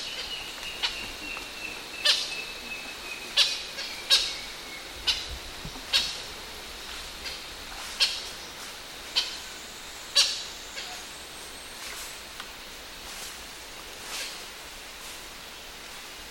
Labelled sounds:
Mindanao Hornbill (Penelopides affinis)
- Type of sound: call